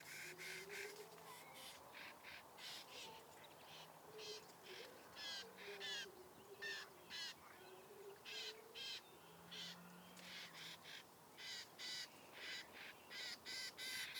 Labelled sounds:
Eurasian Reed Warbler (Acrocephalus scirpaceus)
- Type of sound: call, hatchling or nestling
- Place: Koedijk, Langedijk, Noord-Holland, Netherlands
- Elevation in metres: 0
- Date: 2020-07-08 21:30